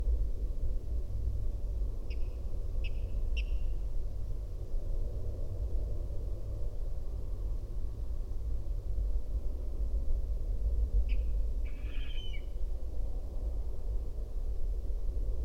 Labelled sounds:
Water Rail (Rallus aquaticus)
- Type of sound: nocturnal flight call
- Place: Copper Lane, Meath, County Meath, Ireland
- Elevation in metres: 90
- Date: 2022-07-07 01:00